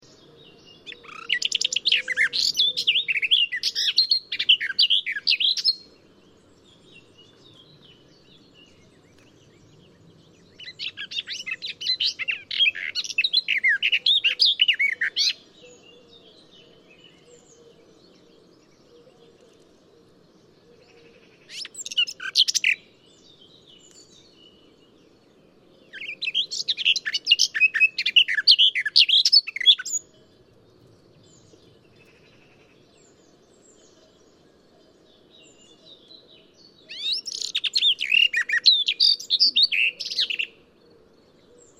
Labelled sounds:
Garden Warbler (Sylvia borin)
- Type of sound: song
- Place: Saneja, La Cerdanya, Catalonia, Spain
- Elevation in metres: 1200
- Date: 2013-06-30 08:33